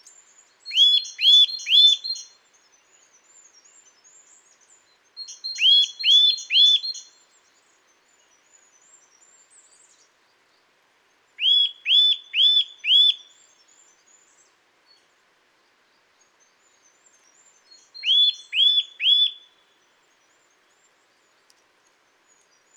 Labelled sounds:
Eurasian Nuthatch (Sitta europaea)
- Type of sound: song